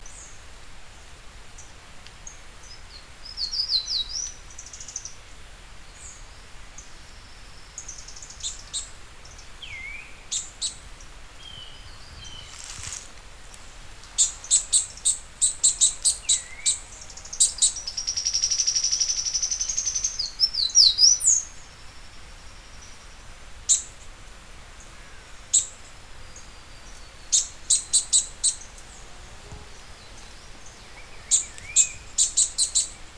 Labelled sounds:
Golden-crowned Warbler (Basileuterus culicivorus)
- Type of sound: song
- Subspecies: azarae
- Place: Sao Francisco de Paula, Rio Grande do Sul, Brazil
- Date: 2005-08-05 07:45
- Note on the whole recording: ID certainty 100%. (Archiv. tape 380 side B track 17 seq. A)